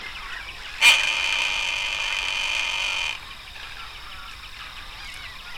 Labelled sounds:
Black-collared Hawk (Busarellus nigricollis)
- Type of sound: ID certainty 100%. (Archiv. tape 376 side B track 1 seq. A)